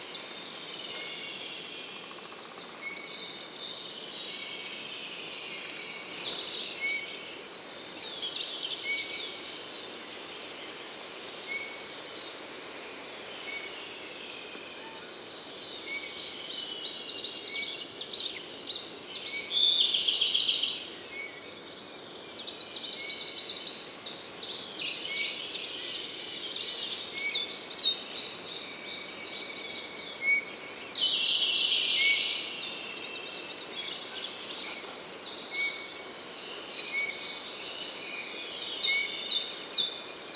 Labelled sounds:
Eurasian Bullfinch (Pyrrhula pyrrhula)
- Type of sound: call